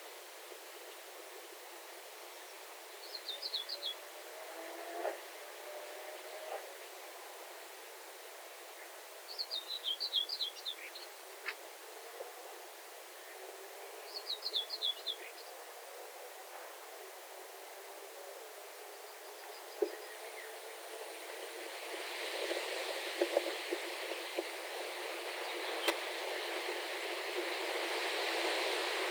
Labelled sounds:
Common Whitethroat (Curruca communis)